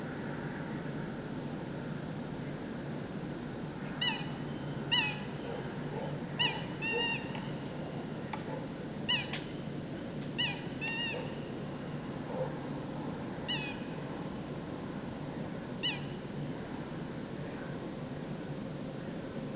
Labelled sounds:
Eurasian Coot (Fulica atra)
- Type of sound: nocturnal flight call
- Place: Moeskroen, Henegouwen, Waals Gewest, Belgium
- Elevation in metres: 30
- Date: 2020-05-10 01:02